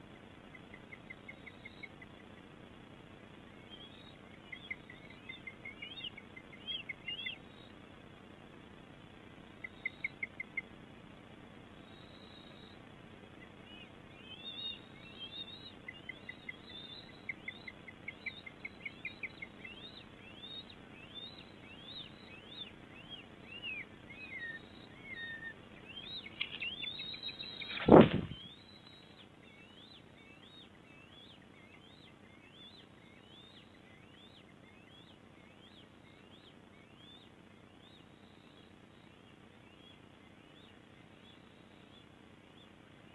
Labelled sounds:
Crested Honey Buzzard (Pernis ptilorhynchus)
- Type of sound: begging call, call
- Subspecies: orientalis
- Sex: female, male
- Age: adult, nestling
- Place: Northern Taiwan, Taiwan
- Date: 2021-07-09 14:10